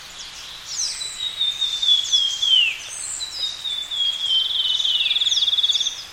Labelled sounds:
Javan Fulvetta (Alcippe pyrrhoptera)
- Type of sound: song
- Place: Gunung Halimun NP, West Java, Indonesia
- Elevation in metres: 1300
- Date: 2014-09-28 09:00